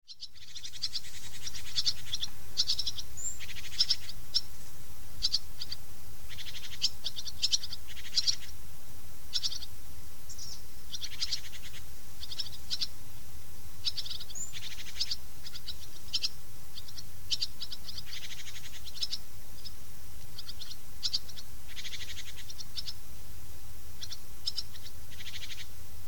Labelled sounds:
Barn Swallow (Hirundo rustica)
- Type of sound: call, flight call
- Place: Ruotila, Kouvola, Kymenlaakso, Finland
- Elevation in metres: 40
- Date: 2014-07-15 21:29